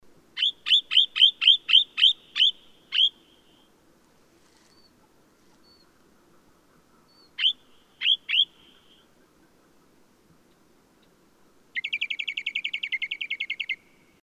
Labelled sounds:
Eastern Rock Nuthatch (Sitta tephronota)
- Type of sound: song
- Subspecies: tephronota
- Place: Tadzhyzaray, Kazakhstan
- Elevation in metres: 815
- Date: 2011-04-20 08:15